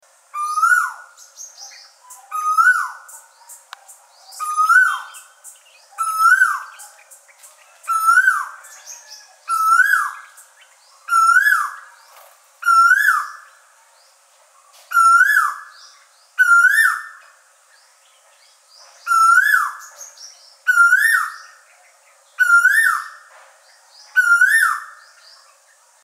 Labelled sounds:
Asian Koel (Eudynamys scolopaceus)
- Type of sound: call, song
- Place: Aldona, North Goa, Goa, India
- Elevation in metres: 0
- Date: 2012-04-28 09:30